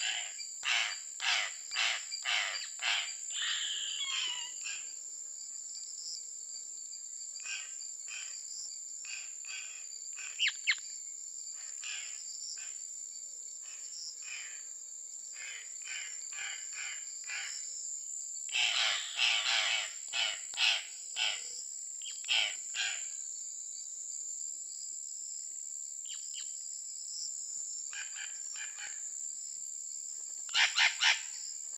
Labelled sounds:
Purplish Jay (Cyanocorax cyanomelas)
- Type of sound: call